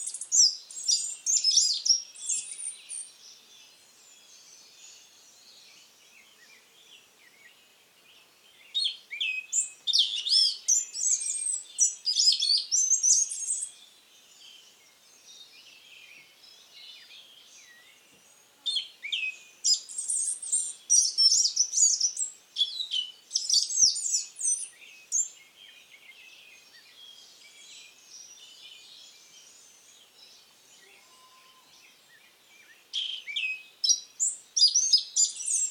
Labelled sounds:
Andean Slaty Thrush (Turdus nigriceps)
- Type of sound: call